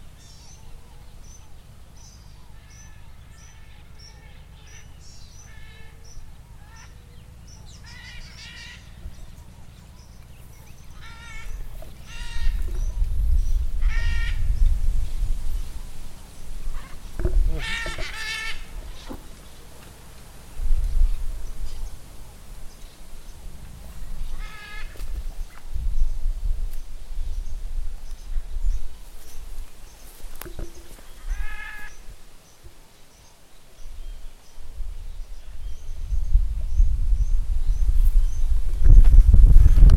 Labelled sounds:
Military Macaw (Ara militaris)
- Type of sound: flight call